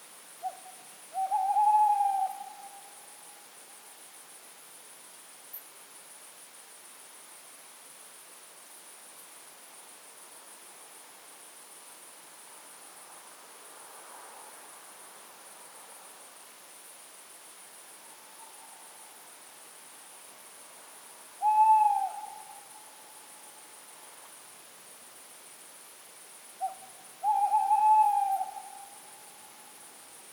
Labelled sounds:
Tawny Owl (Strix aluco)
- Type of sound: song